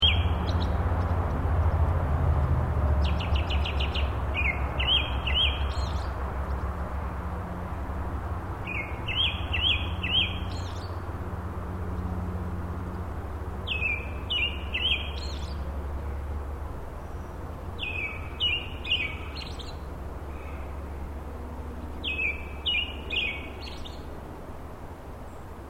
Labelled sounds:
American Robin (Turdus migratorius)
- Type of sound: song
- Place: Trask Road, Willington, Tolland County, Connecticut, United States
- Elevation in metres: 160
- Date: 2014-05-05 18:00